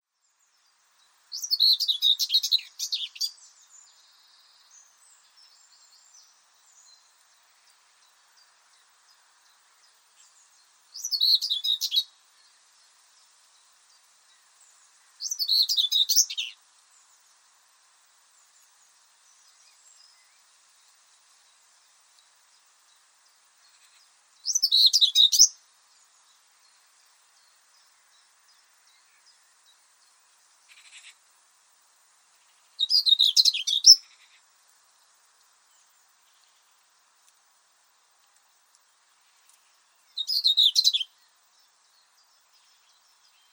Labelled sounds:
Common Whitethroat (Curruca communis)
- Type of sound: song
- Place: Genneper Parken, Eindhoven, Noord-Brabant, Netherlands
- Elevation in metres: 20
- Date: 2018-08-04 08:04